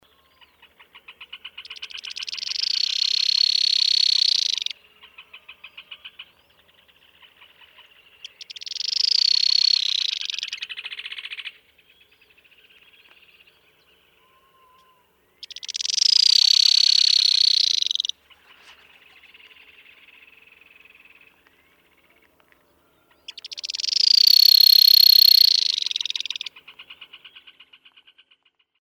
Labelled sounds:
Short-billed Canastero (Asthenes baeri)
- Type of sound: Dawn song
- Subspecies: baeri
- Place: Barra do Quaraí, Brazil
- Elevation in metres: 50
- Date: 2004-08-26 6:52
- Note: Espinilho - singing inside dense bush